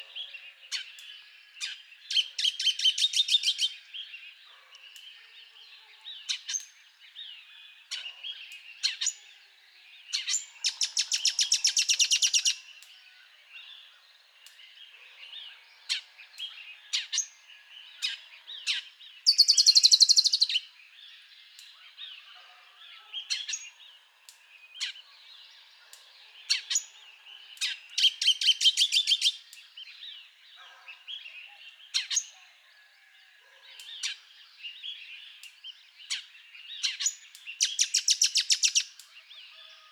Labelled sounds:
White-throated Towhee (Melozone albicollis)
- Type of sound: dawn song
- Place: Oaxaca, San Augustin Etla, terreno de Golf, Mexico
- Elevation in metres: 1700
- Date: 2023-05-11 05:23